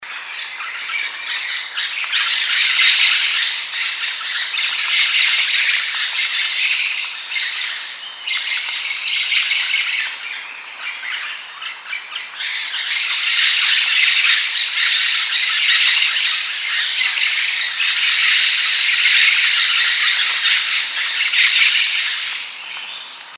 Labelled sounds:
Blood-eared Parakeet (Pyrrhura hoematotis)
- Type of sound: flight call
- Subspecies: hoematotis
- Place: Rancho Grande, Parque Nacional Henri Pittier, Aragua, Venezuela
- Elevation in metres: 1180
- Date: 2005-10-13 08:30